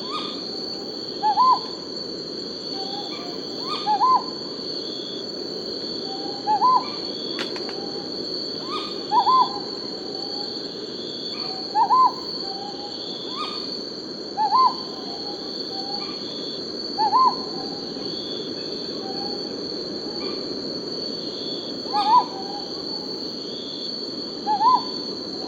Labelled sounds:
Ryukyu Scops Owl (Otus elegans)